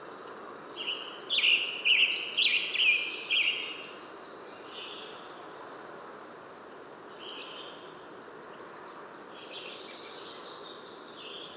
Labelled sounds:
Western Tanager (Piranga ludoviciana)
- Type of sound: song
- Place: LC Gunn Park, Canada
- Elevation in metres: 600
- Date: 2022-06-30 08:00